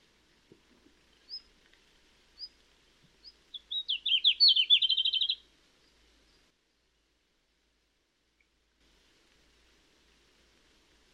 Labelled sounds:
Red-flanked Bluetail (Tarsiger cyanurus)
- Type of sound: song
- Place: Övertorneå Municipality, Norrbottens län, Sweden
- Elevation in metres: 250
- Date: 2020-06-15 10:00